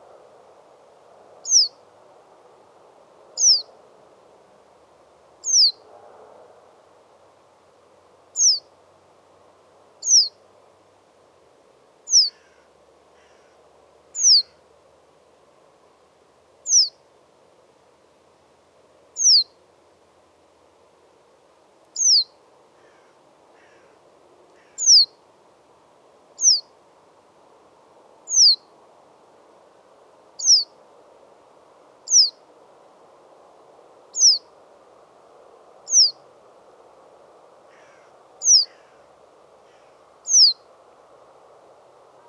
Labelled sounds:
Common Reed Bunting (Emberiza schoeniclus)
- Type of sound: call